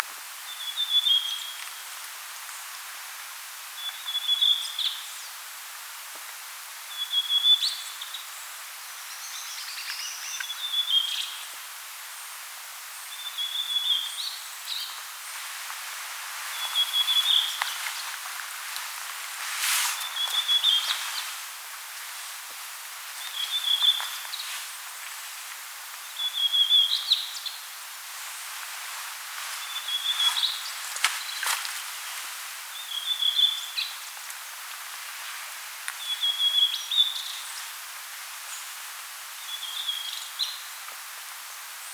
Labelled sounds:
Glossy-black Thrush (Turdus serranus)
- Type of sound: song
- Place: PNN Tatamá - Cerro Montezuma, Colombia
- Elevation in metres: 1600
- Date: 2020-03-29 09:00